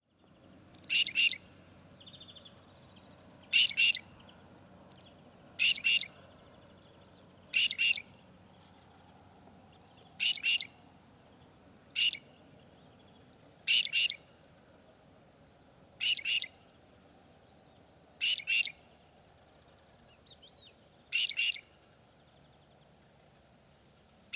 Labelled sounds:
Great Grey Shrike (Lanius excubitor)
- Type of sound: song
- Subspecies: algeriensis
- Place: Tafingoult, Souss Valley, Morocco
- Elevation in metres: 650
- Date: 2014-03-02 07:15
- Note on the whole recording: singing in Argan Tree steppe; slight reduction of street noise